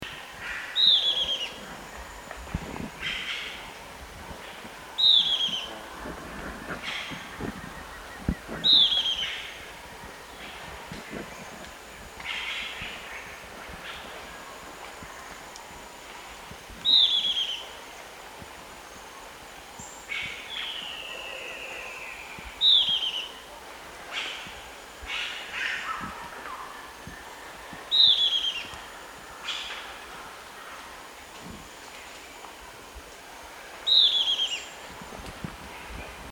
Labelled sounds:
Euler's Flycatcher (Lathrotriccus euleri)
- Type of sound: call
- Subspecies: lawrencei
- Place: Amajari, State of Roraima, Brazil
- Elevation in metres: 130
- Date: 2019-01-28 07:30